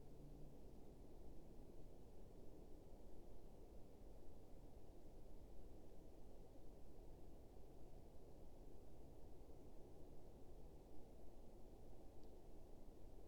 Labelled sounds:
Great Grey Owl (Strix nebulosa)
- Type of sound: song